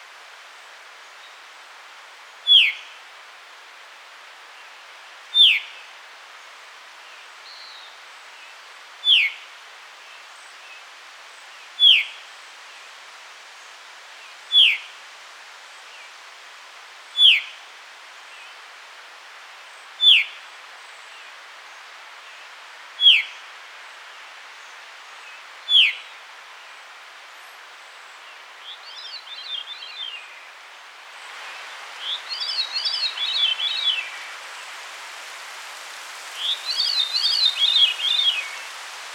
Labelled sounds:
Veery (Catharus fuscescens)